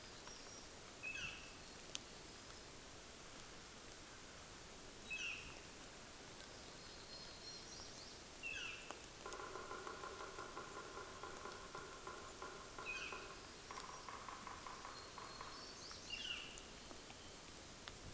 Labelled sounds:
Northern Flicker (Colaptes auratus)
- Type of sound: call
- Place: Alder Island, Haida Gwaii, British Columbia, Canada
- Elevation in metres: 30
- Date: 2012-04-30 06:00
- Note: No modifications of recording made with SM2